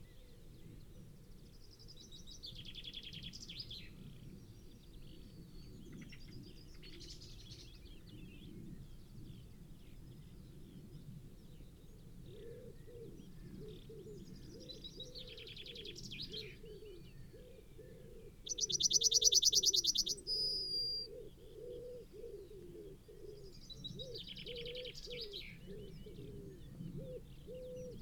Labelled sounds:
Yellowhammer (Emberiza citrinella)